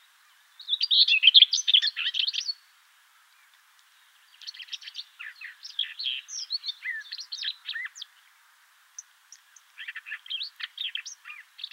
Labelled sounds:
Common Whitethroat (Curruca communis)